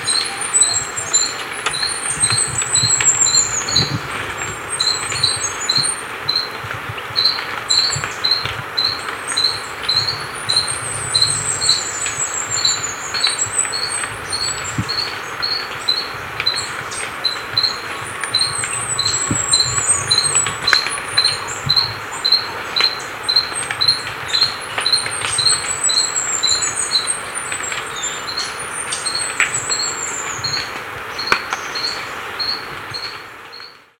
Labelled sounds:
Golden-eyed Flowerpiercer (Diglossa glauca)
- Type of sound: song